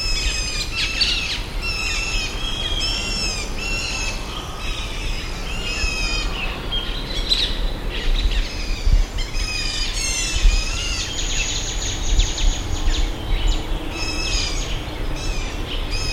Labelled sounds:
Black Bulbul (Hypsipetes leucocephalus)
- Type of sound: call